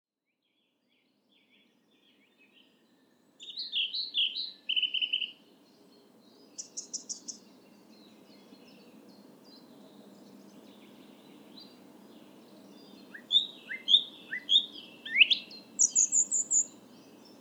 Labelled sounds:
Song Thrush (Turdus philomelos)
- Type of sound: song
- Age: adult
- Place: Arrondissement d'Argelès-Gazost (near Lourdes), Hautes-Pyrénées, Occitanie, France
- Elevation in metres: 480
- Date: 2024-03-13 08:14